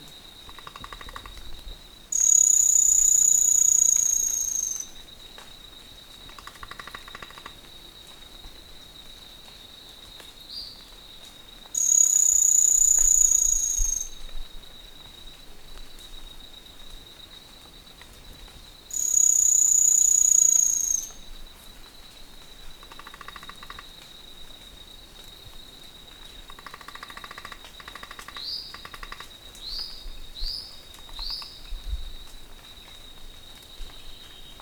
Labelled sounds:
Ochre-collared Piculet (Picumnus temminckii)
- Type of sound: song
- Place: Juquitiba, Juquitiba, São Paulo, Brazil
- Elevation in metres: 700
- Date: 2016-09-30 09:00